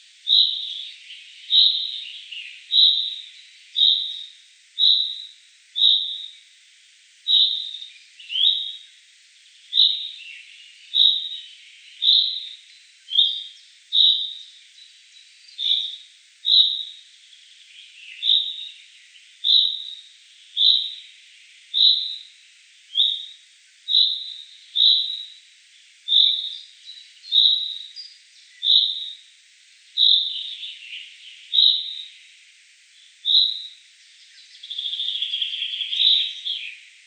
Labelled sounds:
Common Chaffinch (Fringilla coelebs)